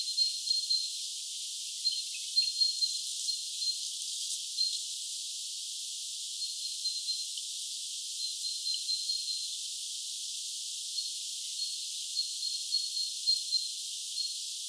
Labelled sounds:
Sharpe's Akalat (Sheppardia sharpei)
- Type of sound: song
- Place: Chita Forest, southern Udzungwa Scarp (btw Funo and Suni camps), Tanzania
- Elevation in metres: 900
- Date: 2019-07-12 12:15